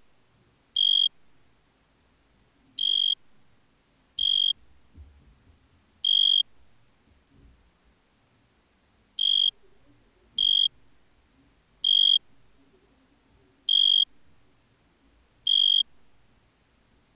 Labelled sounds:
Tree Cricket (Oecanthus pellucens)
- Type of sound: calling song